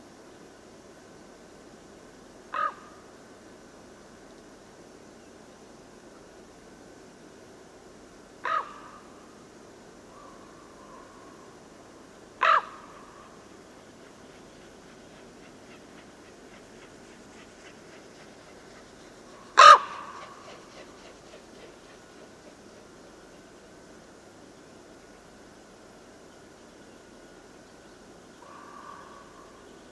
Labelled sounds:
Northern Raven (Corvus corax)
- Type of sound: flight call